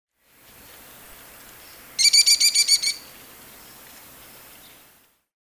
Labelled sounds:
American Kestrel (Falco sparverius)
- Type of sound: flight call
- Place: Saturn Blvd pond, Tijuana River Valley, San Diego County, California, United States
- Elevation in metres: 0
- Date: 2018-01-03 07:03